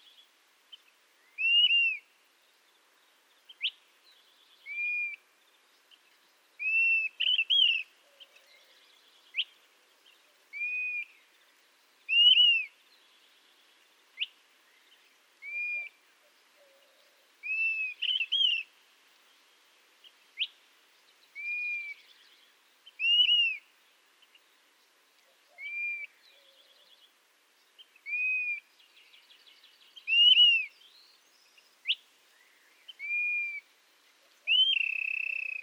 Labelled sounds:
Dusky-capped Flycatcher (Myiarchus tuberculifer)
- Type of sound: dawn song